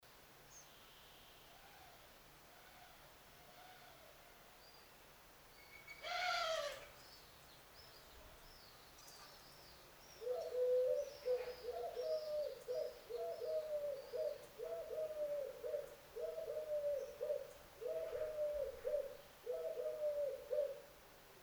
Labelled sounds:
Eurasian Collared Dove (Streptopelia decaocto)
- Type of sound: flight call, song
- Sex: male
- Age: adult
- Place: Córdoba, Córdoba, Andalucía, Spain
- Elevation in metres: 130
- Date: 2018-03-26
- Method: in the hand
- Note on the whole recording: grabado desde el patio de mi casa. Me frecuentan tantas especies de aves porque cerca hay un palacio con una gran zona ajardinada